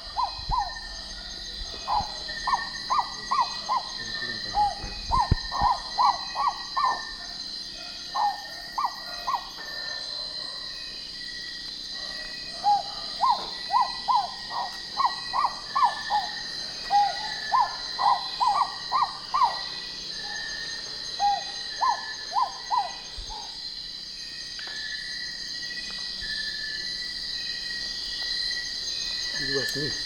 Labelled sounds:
Luzon Hawk-Owl (Ninox philippensis)